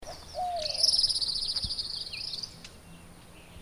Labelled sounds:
Tropical Kingbird (Tyrannus melancholicus)
- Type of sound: flight call
- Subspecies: satrapa
- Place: San Bernardino National Wildlife Refuge, Cochise County, Arizona, United States
- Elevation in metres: 1100
- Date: 2008-08-11
- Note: one call in flight